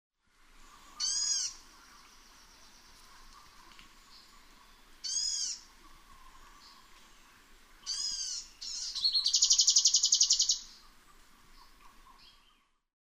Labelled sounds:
Souimanga Sunbird (Cinnyris sovimanga)
- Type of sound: call
- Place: Ranomafana National Park, Fianarantsoa, Madagascar
- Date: 2012-10-22 09:00